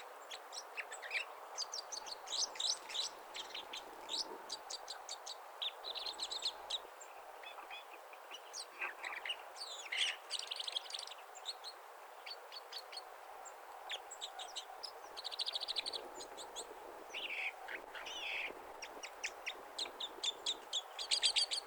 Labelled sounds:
Two-barred Crossbill (Loxia leucoptera)
- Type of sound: song